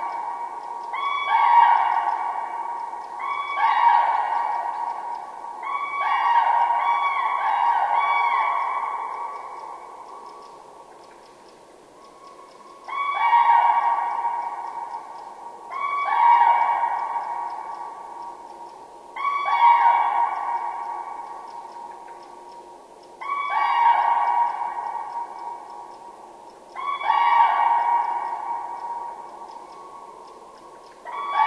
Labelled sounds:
Common Crane (Grus grus)